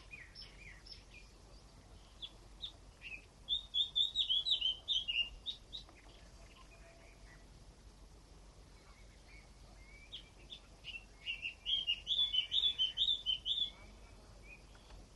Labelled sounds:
Spiny Babbler (Turdoides nipalensis)
- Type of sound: song